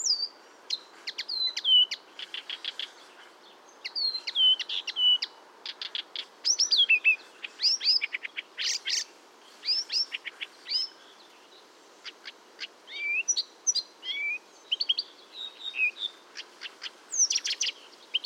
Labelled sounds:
Blyth's Reed Warbler (Acrocephalus dumetorum)